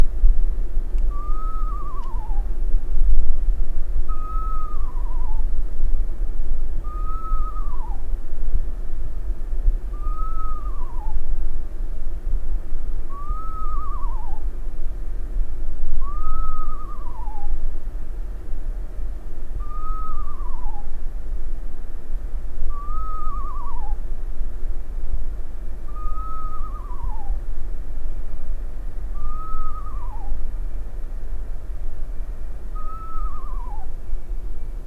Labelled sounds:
Eastern Screech Owl (Megascops asio)
- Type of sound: song
- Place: Charter Oak Country Club, Marlborough, Middlesex County, Massachusetts, United States
- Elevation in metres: 100
- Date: 2018-12-30 04:48
- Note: Recorded at a range of about 8 meters using a Sony PCM-M10 recorder and a Sennheiser ME67 microphone